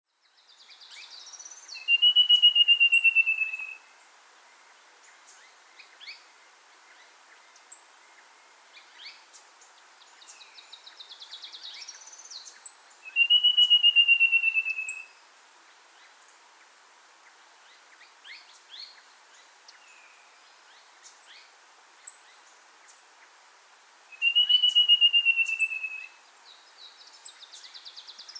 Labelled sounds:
Slaty-crowned Antpitta (Grallaricula nana)
- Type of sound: song
- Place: Reserva Rio Blanco, Aguas de Manizales, Manizales, Colombia
- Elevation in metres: 2200
- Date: 2017-02-03 08:23
- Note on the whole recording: Singing from a concealed perch close to the ground (same individual featured in XC373176). Habitat: primary forest